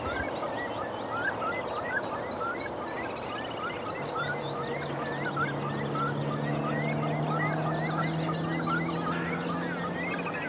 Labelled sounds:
Eurasian Curlew (Numenius arquata)
- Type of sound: aberrant, call
- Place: Kalmthout, Antwerpen, Vlaanderen, Belgium
- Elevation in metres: 20
- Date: 2020-04-09 00:00
- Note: Call of male just before mating with the female